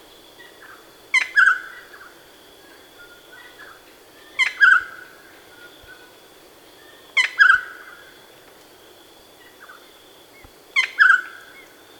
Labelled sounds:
Noisy Friarbird (Philemon corniculatus)
- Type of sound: call
- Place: Fraser Island, Fraser Coast Regional, Queensland, Australia
- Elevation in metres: 60
- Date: 2016-12-23 05:00
- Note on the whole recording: Dawn chorus calls. Several birds calling